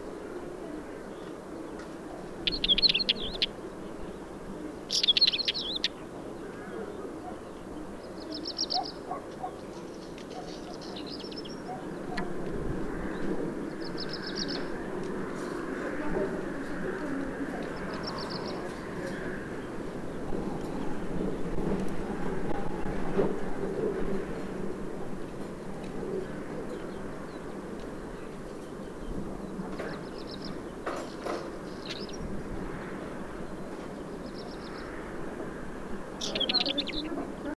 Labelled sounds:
Northern Wheatear (Oenanthe oenanthe)
- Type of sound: song